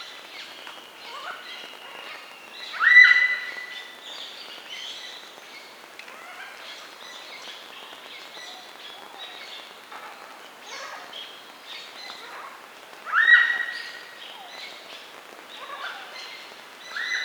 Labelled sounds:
Tickell's Brown Hornbill (Anorrhinus tickelli)
- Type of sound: call